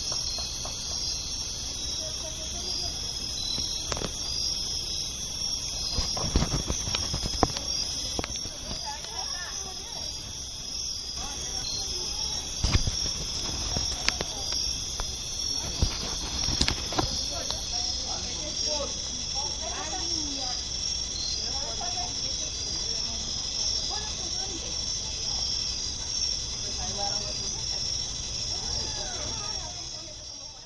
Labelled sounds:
Black-and-white Owl (Strix nigrolineata)
- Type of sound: song